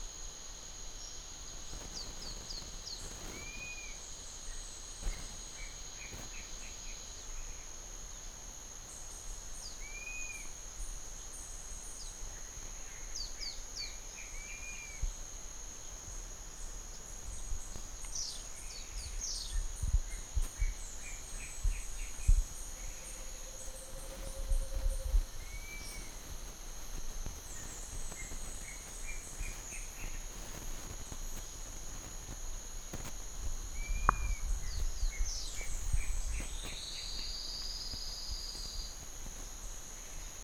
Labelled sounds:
Foothill Elaenia (Myiopagis olallai)